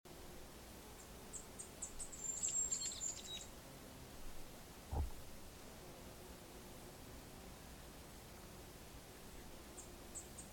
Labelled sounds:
Masked Flowerpiercer (Diglossa cyanea)
- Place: La Cristalina, Colombia
- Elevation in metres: 3100
- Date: 2002-02-21